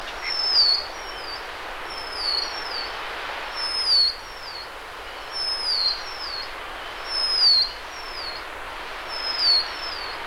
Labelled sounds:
Band-winged Nightjar (Systellura longirostris)
- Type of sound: song
- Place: Dinira National Park, Lara, Venezuela
- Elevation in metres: 2400
- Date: 2000-07-23 06:00
- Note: ID certainty 100%. (Archiv. tape 111 side A track 49 seq. A)